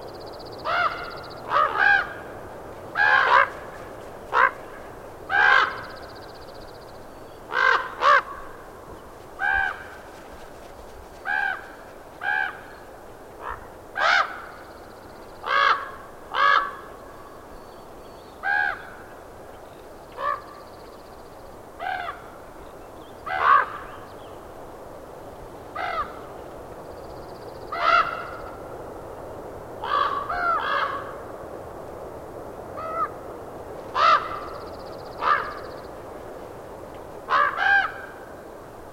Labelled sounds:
Northern Raven (Corvus corax)
- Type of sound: call